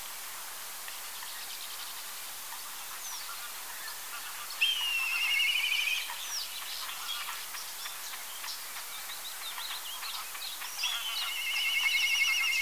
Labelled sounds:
Black Kite (Milvus migrans)
- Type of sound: call
- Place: Ammersee S, near Fischen/Pähl, Landsberg am Lech, Oberbayern, Bayern, Germany
- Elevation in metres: 550
- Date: 2016-04-10 18:37
- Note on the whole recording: weather warm and sunny, I saw a pair of Kites in their breeding tree area from last year, calling intensively a long time, more than 15 minutes. From my recording I put the last six minutes here. The big trees are standing behind reeds, I mostly could not see the birds. Equipment: Olympus LS 100 + Rode NTG3